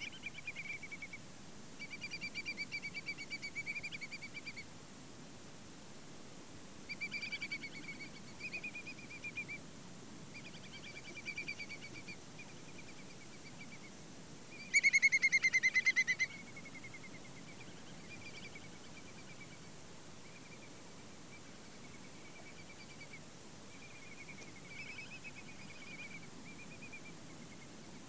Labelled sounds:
Eurasian Whimbrel (Numenius phaeopus)
- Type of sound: nocturnal flight call